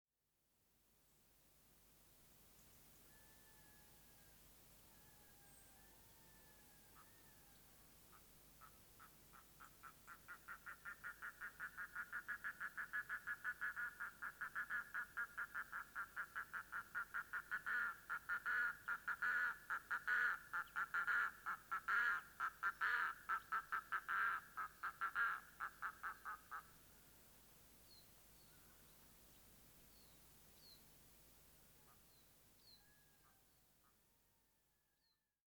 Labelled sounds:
Red-throated Loon (Gavia stellata)
- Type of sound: flight call
- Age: adult
- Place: Rùm, Highland Council, Scotland, United Kingdom
- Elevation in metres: 10
- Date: 2021-07-19 05:39